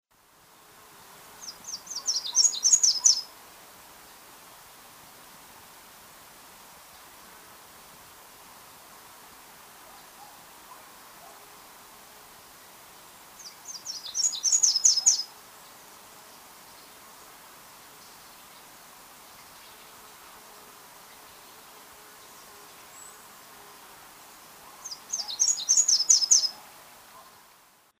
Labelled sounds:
Slate-throated Whitestart (Myioborus miniatus)
- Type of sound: song
- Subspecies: ballux
- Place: Pichincha: 1-4 km SSW of Tandayapa, Ecuador
- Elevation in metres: 1900